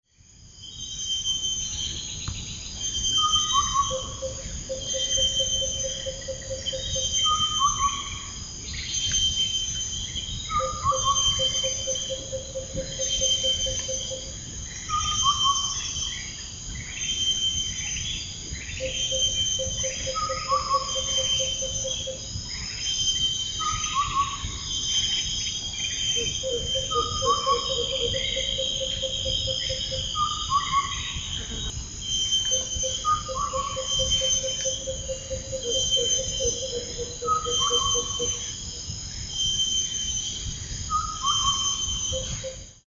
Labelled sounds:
Sunda Scimitar Babbler (Pomatorhinus bornensis)
- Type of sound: song
- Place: Upper Maruwai catchment, Central Kalimantan, Indonesia
- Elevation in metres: 300
- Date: 2006-03-07 7:30
- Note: In tall heath forest (kerangas)